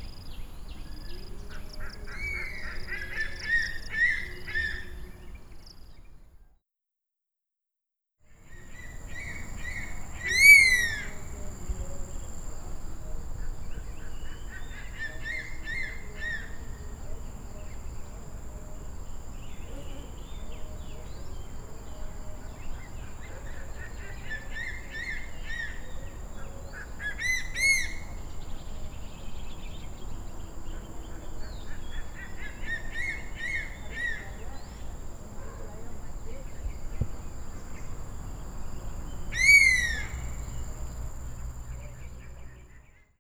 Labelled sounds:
Crested Serpent Eagle (Spilornis cheela)
- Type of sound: call